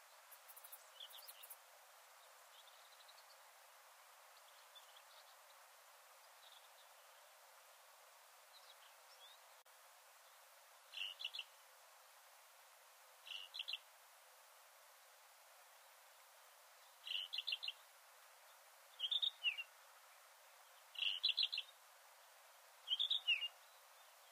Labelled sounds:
Rufous-tailed Scrub Robin (Cercotrichas galactotes)